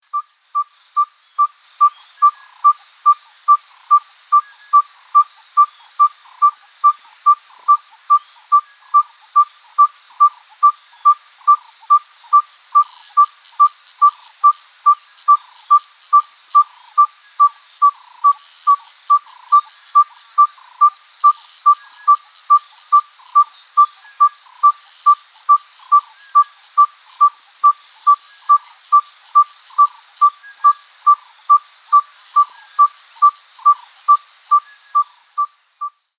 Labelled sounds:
Red-fronted Tinkerbird (Pogoniulus pusillus)
- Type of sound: song
- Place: Port Alfred, Western District, Eastern Cape, South Africa
- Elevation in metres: 0
- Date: 2017-11-29 07:30